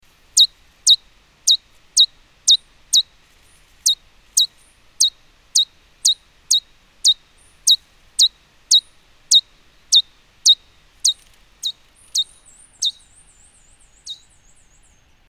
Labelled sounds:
Moustached Brushfinch (Atlapetes albofrenatus)
- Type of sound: call
- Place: Laguna de Pedro Palo, Cundinamarca, Colombia
- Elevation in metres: 2000
- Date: 2011-06-06 12:00
- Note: calls from one of a pair in response to playback